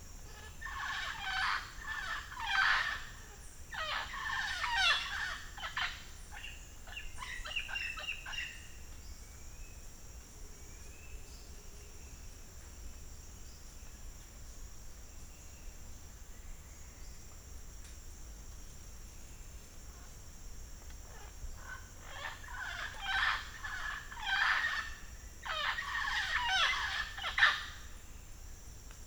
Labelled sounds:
Southern Mealy Amazon (Amazona farinosa)
- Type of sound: song